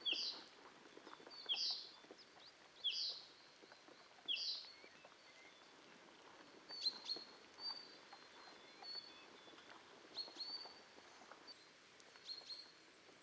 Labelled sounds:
Common Chaffinch (Fringilla coelebs)